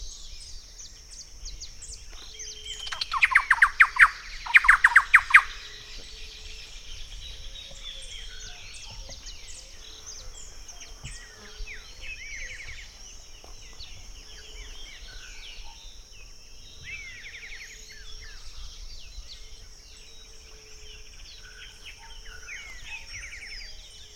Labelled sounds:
Thrush-like Wren (Campylorhynchus turdinus)
- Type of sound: song
- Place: General Obligado, Santa Fe, Argentina
- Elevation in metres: 50
- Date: 2017-12-28 09:30